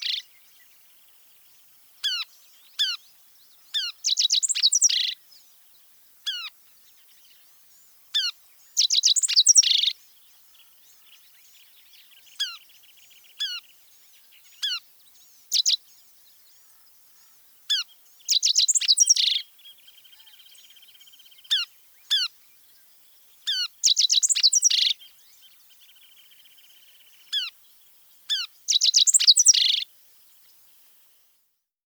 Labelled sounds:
Rufous-crowned Sparrow (Aimophila ruficeps)
- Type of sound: song